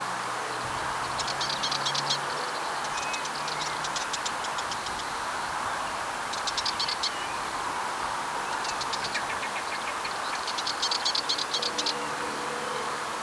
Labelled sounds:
Sardinian Warbler (Curruca melanocephala)
- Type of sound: call
- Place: Cabanas de Tavira (near Cabanas), Tavira, Faro, Portugal
- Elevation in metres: 0
- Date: 2019-04-26 20:30